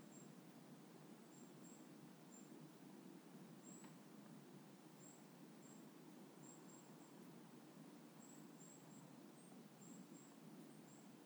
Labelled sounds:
Goldcrest (Regulus regulus)
- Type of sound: call